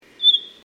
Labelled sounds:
Red-breasted Flycatcher (Ficedula parva)
- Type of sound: call
- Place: Bialowieza, Poland
- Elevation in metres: 170
- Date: 2012-05-19 00:00